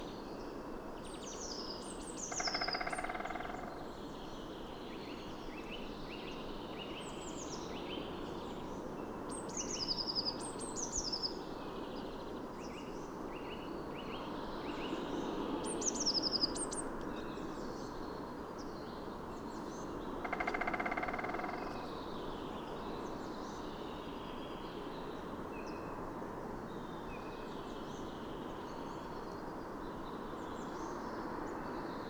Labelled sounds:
White-backed Woodpecker (Dendrocopos leucotos)
- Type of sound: drumming
- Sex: male
- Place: Umeå stad, Västerbottens län, Sweden
- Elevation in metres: 10
- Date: 2018-04-17 07:30